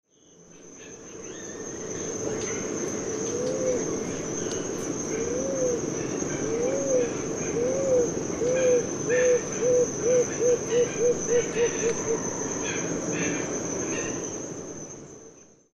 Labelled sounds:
Lilac-crowned Fruit Dove (Ptilinopus rarotongensis)
- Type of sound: call, song
- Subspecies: rarotongensis
- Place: Avatiu Valley, Avarua, Rarotonga, Cook Islands, New Zealand
- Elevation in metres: 150
- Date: 2012-08-01 16:07